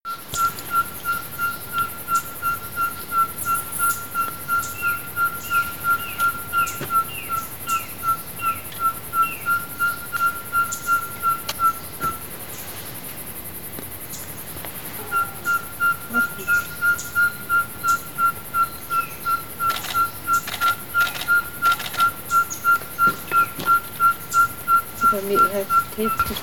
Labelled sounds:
Andean Pygmy Owl (Glaucidium jardinii)
- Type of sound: song
- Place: R.N. Rio Blanco, Caldas, Colombia
- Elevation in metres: 2200
- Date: 2019-10-07 17:15